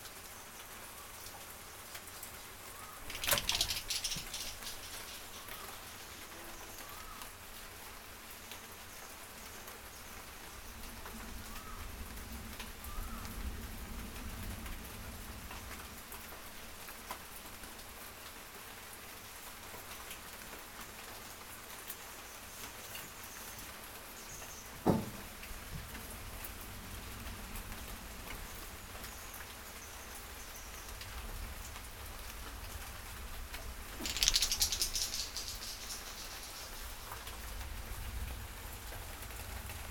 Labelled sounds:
Ameline Swiftlet (Aerodramus amelis)
- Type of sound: masl approx echo location